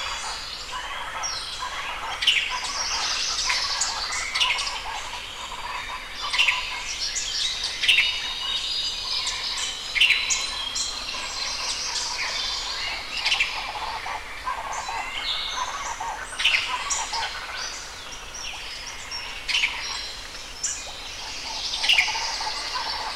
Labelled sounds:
Flame-colored Tanager (Piranga bidentata)
- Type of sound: call